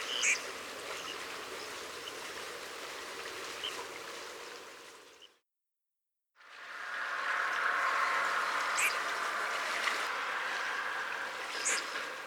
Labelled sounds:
Red-crested Pochard (Netta rufina)
- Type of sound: call